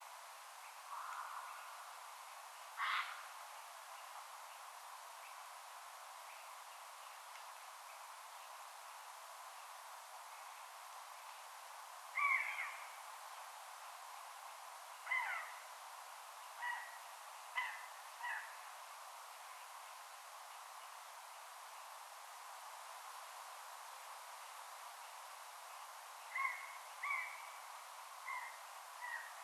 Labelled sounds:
Eurasian Jay (Garrulus glandarius)
- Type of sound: call
- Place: Stadtwald Augsburg, WEST OF LANGES GERÄUMT, Germany
- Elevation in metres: 500
- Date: 2015-08-01 16:30
- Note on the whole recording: "call ??" - in mixed forest -- sound was trapped